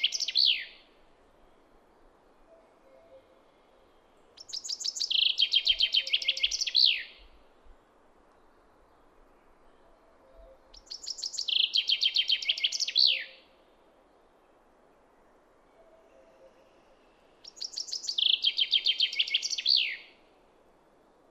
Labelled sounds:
Common Chaffinch (Fringilla coelebs)
- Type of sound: song